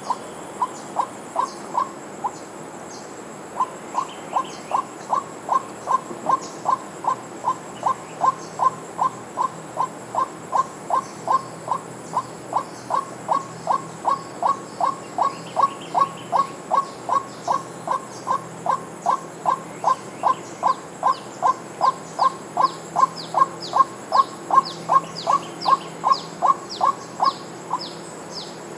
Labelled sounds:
White-breasted Waterhen (Amaurornis phoenicurus)
- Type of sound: call